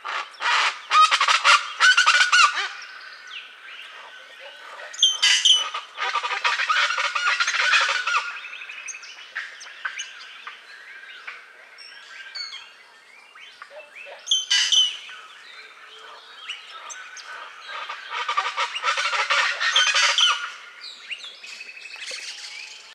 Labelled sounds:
Rufous-bellied Chachalaca (Ortalis wagleri)
- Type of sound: song